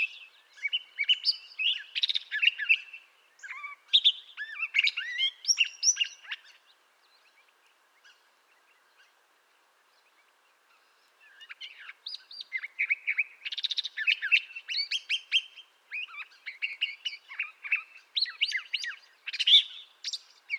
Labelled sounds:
Curve-billed Thrasher (Toxostoma curvirostre)